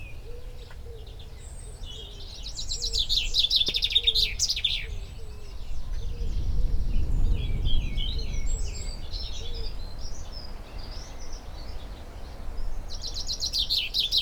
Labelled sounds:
Common Chaffinch (Fringilla coelebs)
- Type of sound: call, song
- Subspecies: coelebs
- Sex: male
- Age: adult
- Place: Ryedale District (near Helperthorpe), North Yorkshire, England, United Kingdom
- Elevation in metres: 80
- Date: 2024-04-06 06:50
- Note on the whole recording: Chaffinch song ... call ... from unattended time edited extended recording ... background noise ... wind